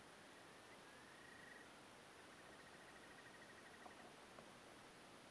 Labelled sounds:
Eurasian Whimbrel (Numenius phaeopus)
- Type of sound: nocturnal flight call
- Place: Écretteville-lès-Baons, Seine-Maritime, Normandie, France
- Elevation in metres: 130
- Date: 2020-04-19 05:00